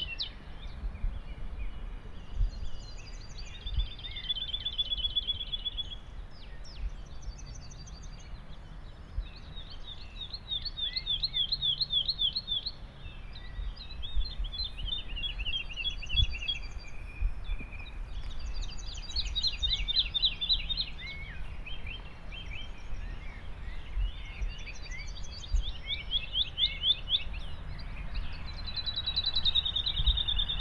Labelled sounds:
Woodlark (Lullula arborea)
- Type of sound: song